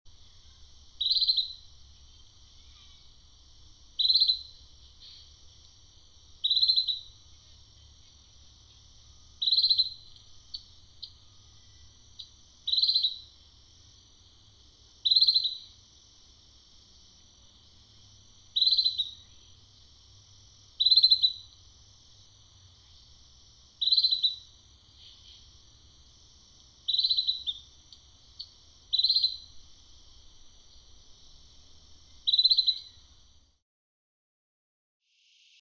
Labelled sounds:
Tropical Pewee (Contopus cinereus)
- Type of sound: song
- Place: El Bicentenario, San Salvador, La Libertad, El Salvador
- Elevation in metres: 850
- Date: 2012-10-26
- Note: Amplified recording. Recorded at Parque Bicentenario